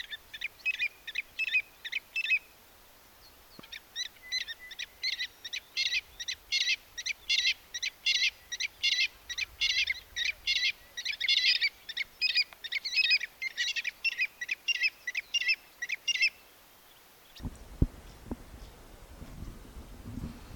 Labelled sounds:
Orange River Francolin (Scleroptila gutturalis)
- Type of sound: call